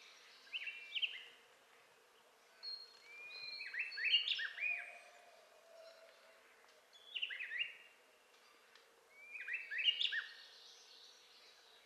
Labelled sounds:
Yellow Grosbeak (Pheucticus chrysopeplus)
- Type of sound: song